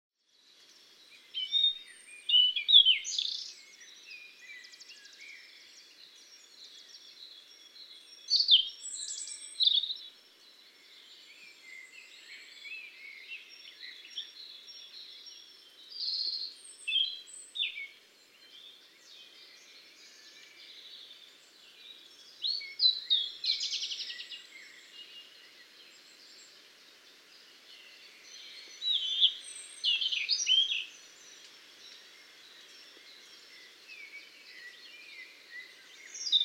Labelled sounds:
European Robin (Erithacus rubecula)
- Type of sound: song
- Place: São Lourenço, Setúbal, Setúbal, Portugal
- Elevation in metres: 320
- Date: 2018-05-02 10:30